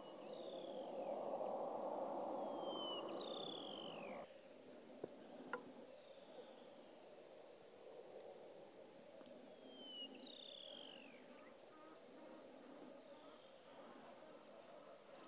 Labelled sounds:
African Rock Pipit (Anthus crenatus)
- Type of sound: song